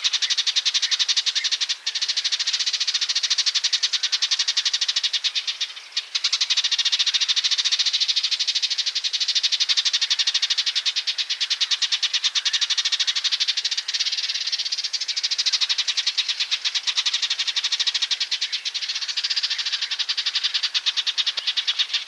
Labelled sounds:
Melodious Warbler (Hippolais polyglotta)
- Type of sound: alarm call